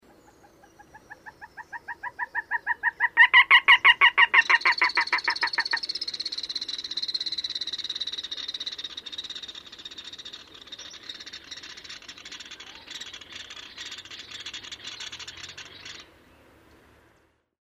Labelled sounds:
Bogota Rail (Rallus semiplumbeus)
- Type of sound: song
- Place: Guasca wetlands, Cundinamarca, Colombia
- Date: 2021-11-27 08:00